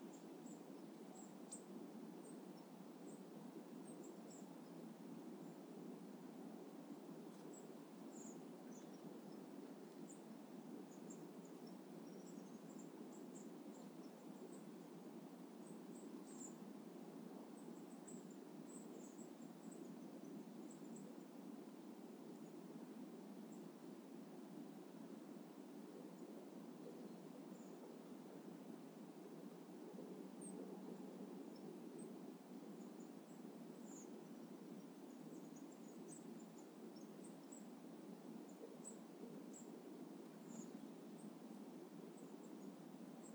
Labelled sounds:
Marsh Tit (Poecile palustris)
- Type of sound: call